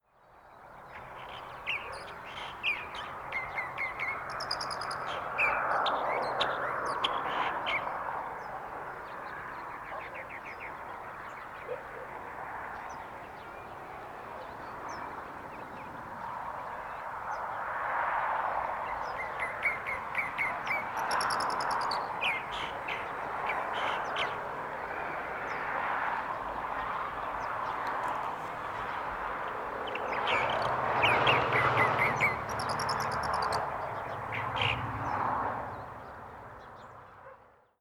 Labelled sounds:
California Thrasher (Toxostoma redivivum)
- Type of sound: song
- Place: Joshua Tree Visitor's Center, San Bernardino County, California, United States
- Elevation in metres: 850
- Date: 2017-02-17 08:28